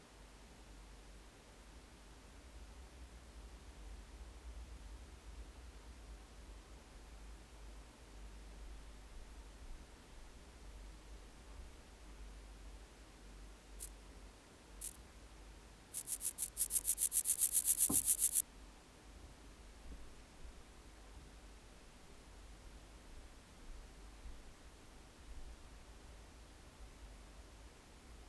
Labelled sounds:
Corsican Grasshopper (Chorthippus corsicus)
- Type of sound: calling song
- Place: Corsica, Col de Vergio, 28VII2006, France
- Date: 2006-08-27 10:13